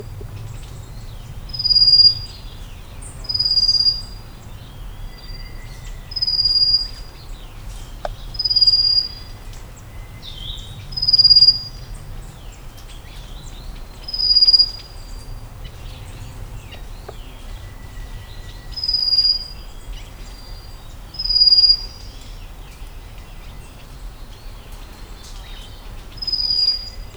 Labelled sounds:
Rufous-faced Warbler (Abroscopus albogularis)
- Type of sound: song
- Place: Dasyueshan road, Heping District, Taiwan
- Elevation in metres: 1500
- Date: 2015-03-30 10:00
- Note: Road 210, KM35